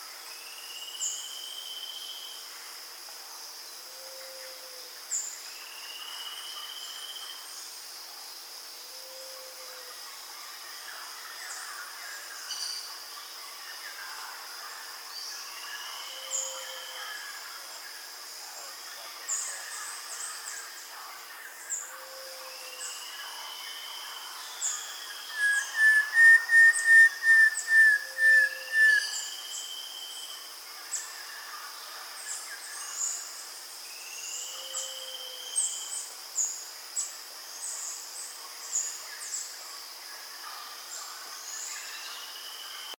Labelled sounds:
Streak-chested Antpitta (Hylopezus perspicillatus)
- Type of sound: song